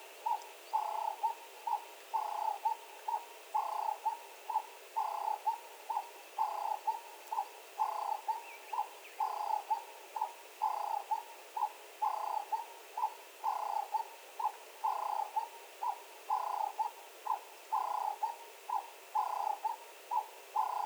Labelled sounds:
Ring-necked Dove (Streptopelia capicola)
- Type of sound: song
- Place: Hobas, Karas Region, Namibia
- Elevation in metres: 700
- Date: 2023-08-14 07:06